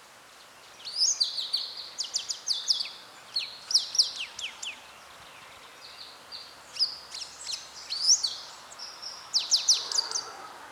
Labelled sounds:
African Pied Wagtail (Motacilla aguimp)
- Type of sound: song